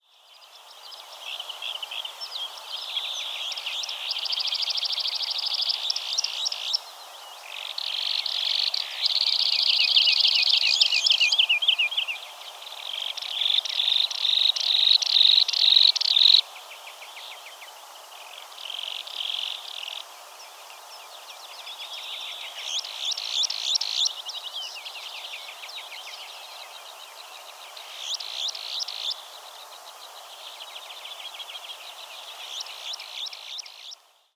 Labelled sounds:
Broad-billed Sandpiper (Calidris falcinellus)
- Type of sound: song
- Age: adult
- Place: Övre Soppero, Kiruna Municipality, Norrbottens län, Sweden
- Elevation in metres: 380
- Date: 2021-06-02 05:30